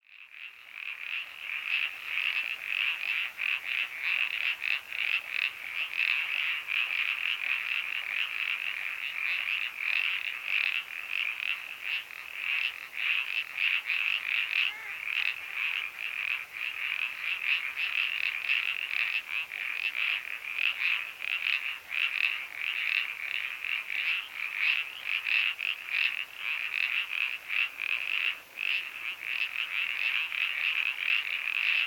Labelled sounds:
Iberian parsley frog (Pelodytes ibericus)
- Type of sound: advertisement call
- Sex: male
- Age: adult
- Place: El Condado (near El Rocío), Huelva, Andalucía, Spain
- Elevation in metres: 0
- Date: 2018-12-03
- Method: in the hand
- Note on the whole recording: grabación colectada al principio de la noche. Hábitat de marisma somera con vegetación de almajo y algún taray en los alrededores